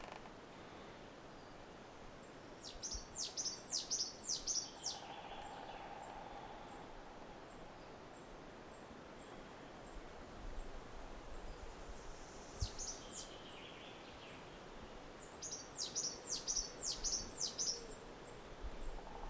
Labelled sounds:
Great Tit (Parus major)
- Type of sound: song
- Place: Gmina Białowieża, hajnowski, podlaskie, Poland
- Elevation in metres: 180
- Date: 2019-05-09 11:30
- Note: Unusual song